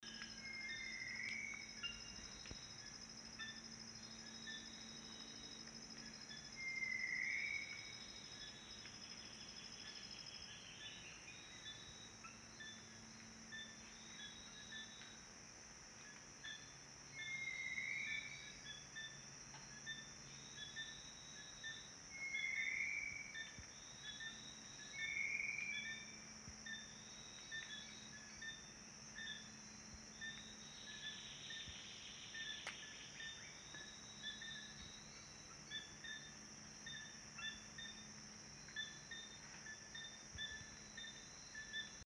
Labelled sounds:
Little Tinamou (Crypturellus soui)
- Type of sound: call
- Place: União Biological Reserve, Casimiro de Abreu / Rio das Ostras, Rio de Janeiro, Brazil
- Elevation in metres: 50
- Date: 2014-07-03 17:05